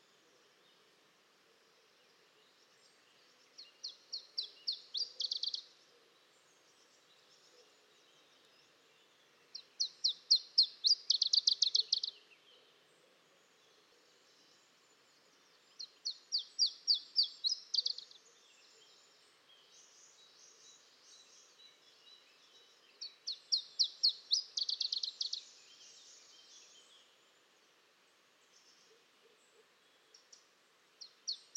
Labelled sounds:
Iberian Chiffchaff (Phylloscopus ibericus)
- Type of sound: song